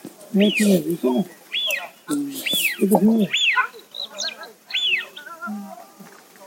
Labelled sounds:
Eurasian Wigeon (Mareca penelope)
- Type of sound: call
- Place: Maguri bill, Tinsukia, Assam, India
- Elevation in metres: 120
- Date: 2020-01-13 14:30